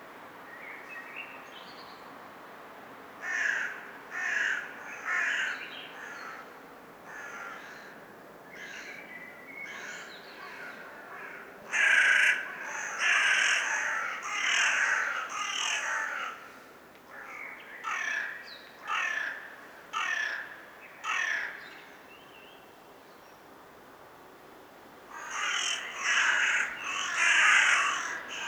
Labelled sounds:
Hooded Crow (Corvus cornix)
- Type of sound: call